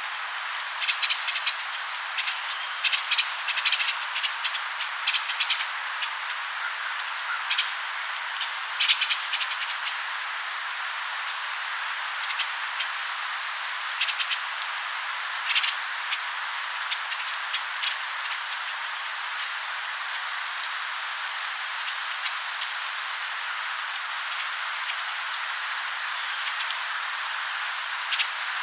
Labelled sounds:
Eastern Bluebird (Sialia sialis)
- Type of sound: call